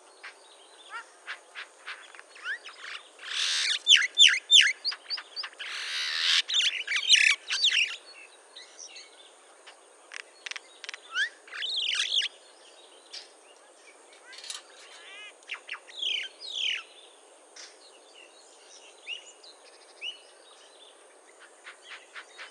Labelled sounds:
Crested Myna (Acridotheres cristatellus)
- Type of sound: call